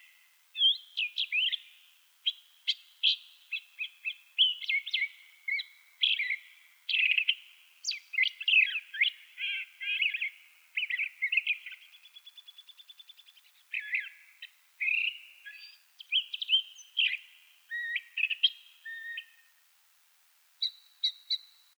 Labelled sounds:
Crissal Thrasher (Toxostoma crissale)
- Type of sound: song